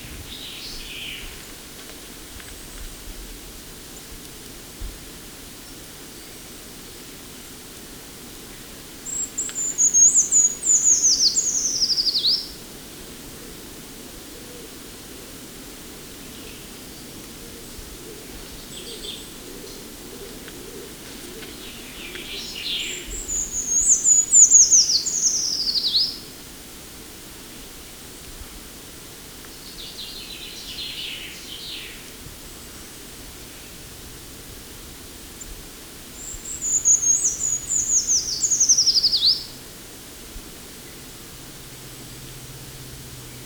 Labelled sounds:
Eurasian Treecreeper (Certhia familiaris)
- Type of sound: song